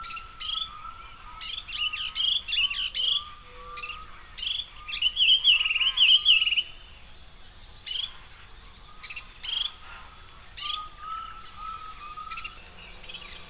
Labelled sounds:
Ashy-headed Greenlet (Hylophilus pectoralis)
- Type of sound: song
- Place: Pantanal, Porto Jofre area, Mato Grosso, Brazil
- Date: 2005-07-29 07:15
- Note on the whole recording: ID certainty 100%. (Archiv. tape 377 side A track 22 seq. A)